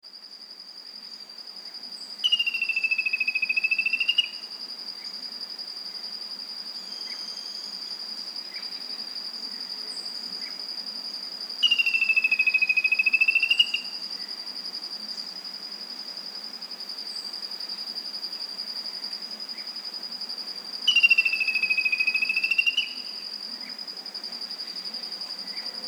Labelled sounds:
Rufous-capped Antthrush (Formicarius colma)
- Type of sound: song
- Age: adult
- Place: Reserva Ecológica dos Petroleiros, Tinguá, Nova Iguaçu, RJ, Brazil
- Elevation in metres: 100
- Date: 2020-07-26 08:30